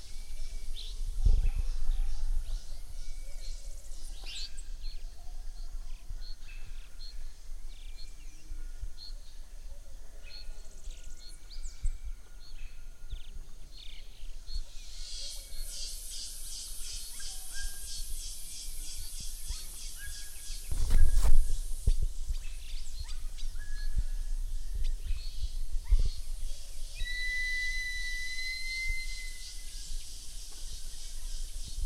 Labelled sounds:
Great Black Hawk (Buteogallus urubitinga)
- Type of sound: song